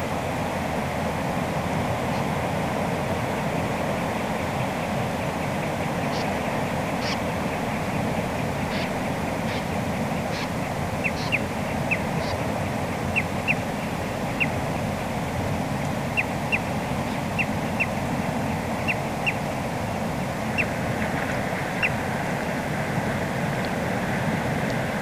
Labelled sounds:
Common Snipe (Gallinago gallinago)
- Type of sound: nocturnal flight call
- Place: Ireland (near Ballyvoge), Cork, County Cork, Ireland
- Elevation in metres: 50
- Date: 2021-09-22 03:00